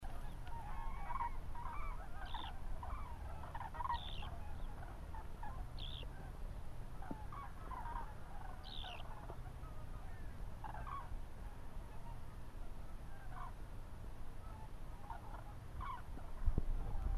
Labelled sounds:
Great Grey Shrike (Lanius excubitor)
- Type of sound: call
- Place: Gmina Pasym, Powiat szczycieński, warmińsko-mazurskie, Poland
- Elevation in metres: 130
- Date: 2019-09-20 18:00